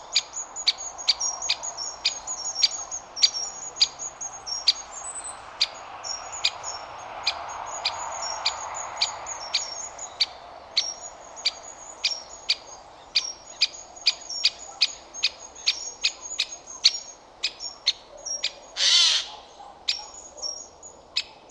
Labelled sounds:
Great Spotted Woodpecker (Dendrocopos major)